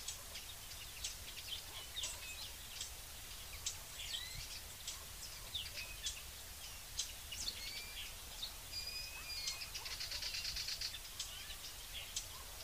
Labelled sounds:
Common Linnet (Linaria cannabina)